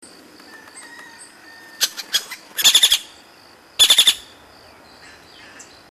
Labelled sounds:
Golden-cheeked Woodpecker (Melanerpes chrysogenys)
- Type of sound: song
- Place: San Francisco, Nayarit, Mexico
- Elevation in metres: 10
- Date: 1998-03-14